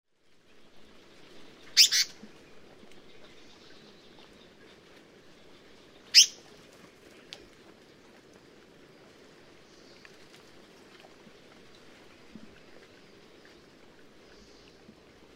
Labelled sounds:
African Paradise Flycatcher (Terpsiphone viridis)
- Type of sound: call
- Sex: male
- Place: Wadi Darbat, Dhofar, Oman
- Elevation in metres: 280
- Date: 2014-01-04 10:38
- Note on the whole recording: Calls of a male that was moving through mid strata of riverine forest. Recording Equipment: Telinga Pro 7 Stereo Dat Mic, Sounddevices 702